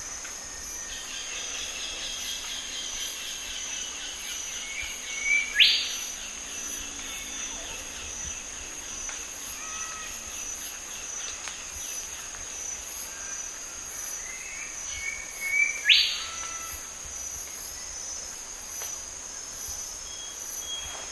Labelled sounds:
Drab Whistler (Pachycephala griseonota)
- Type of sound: song